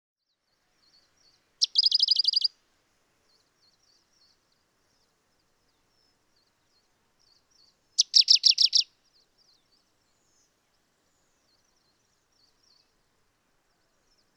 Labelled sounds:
Tickell's Leaf Warbler (Phylloscopus affinis)
- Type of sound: song
- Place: Lokat Bangus (Little Bangus Valley), Jammu and Kashmir, India
- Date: 2019-06-28 5:58